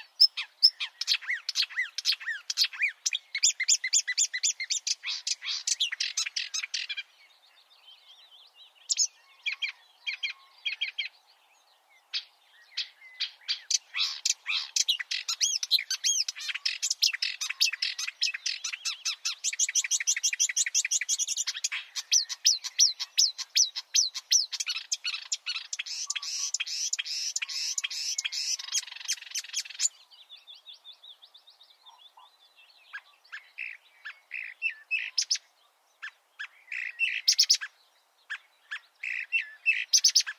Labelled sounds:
Marsh Warbler (Acrocephalus palustris)
- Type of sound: song